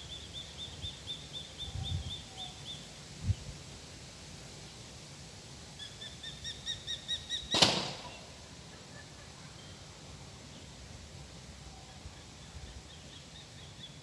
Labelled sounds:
Brown Goshawk (Accipiter fasciatus)
- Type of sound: call